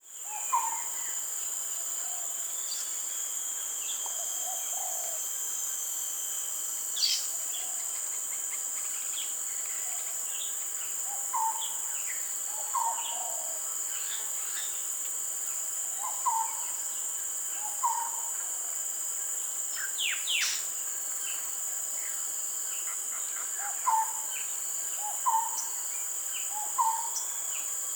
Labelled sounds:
Lineated Barbet (Psilopogon lineatus)
- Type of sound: call, song
- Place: Singapore Kranji Marshes, Singapore
- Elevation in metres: 0
- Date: 2023-04-29 13:00